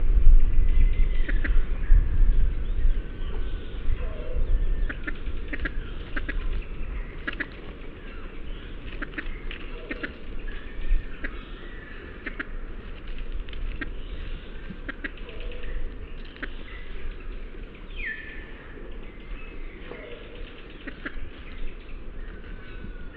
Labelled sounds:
Tsingy Wood Rail (Mentocrex beankaensis)
- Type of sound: call
- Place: Tsingy de Bemaraha, Madagascar
- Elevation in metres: 340
- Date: 2017-11-02 09:30